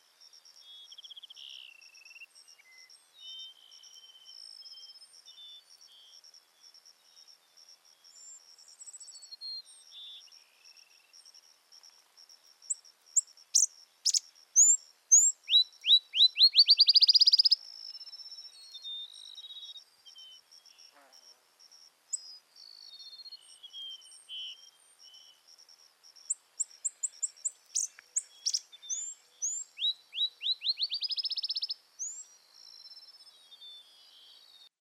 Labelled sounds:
Botteri's Sparrow (Peucaea botterii)